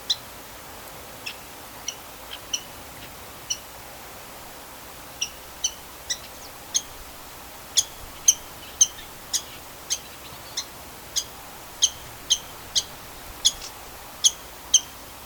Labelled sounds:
Water Rail (Rallus aquaticus)
- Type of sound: call